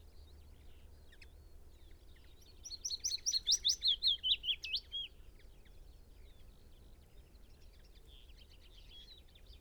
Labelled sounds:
Willow Warbler (Phylloscopus trochilus)
- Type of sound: song
- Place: Ryedale District (near Helperthorpe), North Yorkshire, England, United Kingdom
- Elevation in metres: 90
- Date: 2016-04-28 06:29